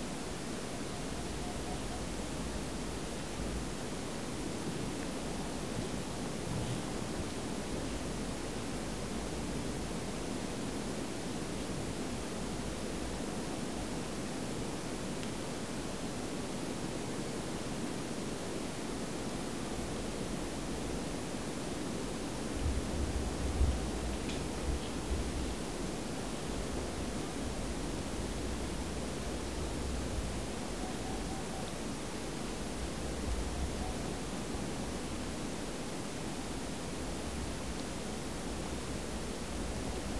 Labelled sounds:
Boreal Owl (Aegolius funereus)
- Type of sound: song